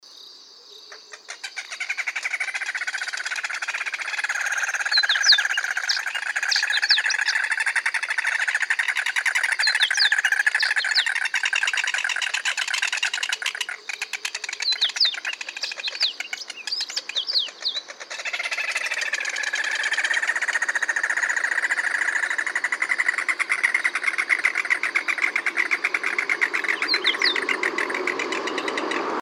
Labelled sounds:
Chaplin's Barbet (Lybius chaplini)
- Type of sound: call
- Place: Chisamba, Central Province, Zambia
- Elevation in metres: 1200
- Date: 2021-12-22